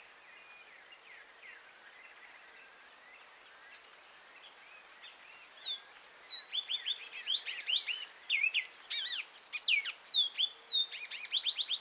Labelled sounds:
Great-billed Seed Finch (Sporophila maximiliani)
- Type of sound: song